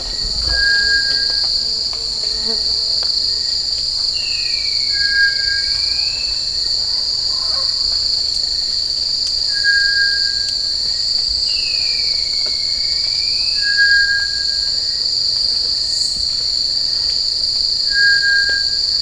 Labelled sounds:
Cinereous Tinamou (Crypturellus cinereus)
- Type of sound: Song
- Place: Fazenda Rancho Grande, Rondonia, Brazil
- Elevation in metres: 200
- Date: 1993-11-11